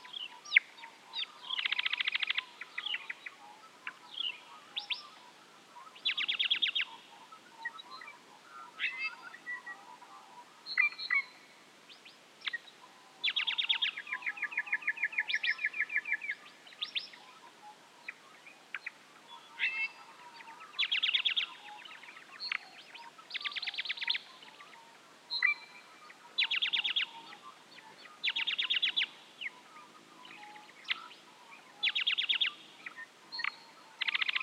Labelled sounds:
White-fronted Honeyeater (Purnella albifrons)
- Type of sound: dawn song